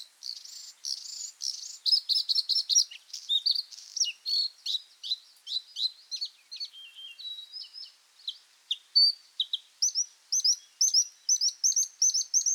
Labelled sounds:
Bluethroat (Luscinia svecica)
- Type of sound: song